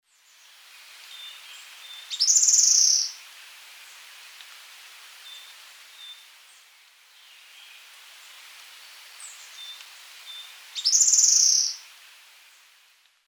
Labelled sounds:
Yellow-bellied Chat-Tyrant (Silvicultrix diadema)
- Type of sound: song
- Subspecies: gratiosa
- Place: Napo: upper Cordillera de los Huacamayos, Ecuador
- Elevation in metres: 2200
- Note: Moore et al. 2013: Bird Sounds of Ecuador DVD interval shortened